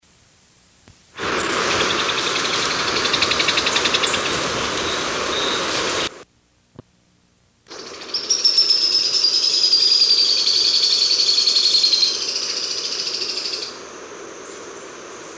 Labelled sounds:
Buff-fronted Foliage-gleaner (Dendroma rufa)
- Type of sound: song
- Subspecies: riveti
- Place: Pichincha: ridge between Río Mindo and Río Nambillo, 3 km SE Mindo, Ecuador
- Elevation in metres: 1450
- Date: 1993-11-12